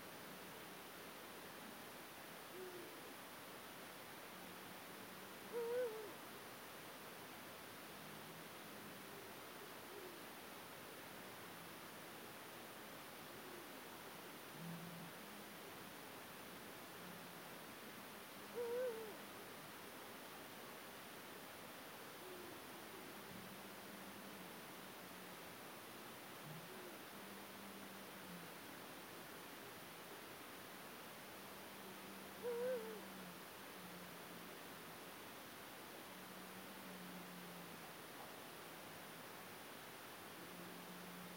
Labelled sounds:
Eurasian Eagle-Owl (Bubo bubo)
- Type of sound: song